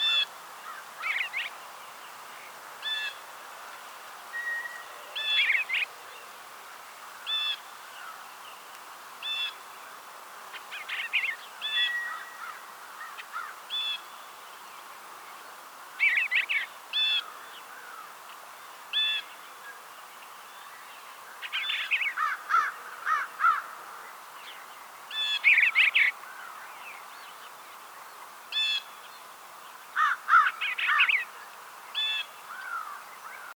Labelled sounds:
Eastern Bluebird (Sialia sialis)
- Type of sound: call